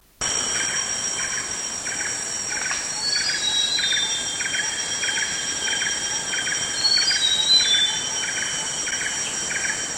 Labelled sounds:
Grey-chested Jungle Flycatcher (Cyornis umbratilis)
- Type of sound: song
- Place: Sabah; Danum Valley, near the Bole River, Malaysia
- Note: Previously published on AVoCet as AV5579. Certainty: 100%. ID determined by: not specifically indicated; recordist normally sees birds recorded and indicates if any question. GPS: rough estimate from Google Earth. Recorded September 1990